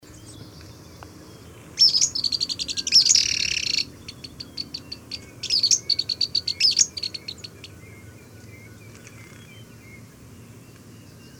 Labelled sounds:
Tufted Tit-Tyrant (Anairetes parulus)
- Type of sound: chatter
- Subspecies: aequatorialis
- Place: Pichincha: Pasochoa, Ecuador
- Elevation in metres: 3260
- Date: 1993-01-27 08:06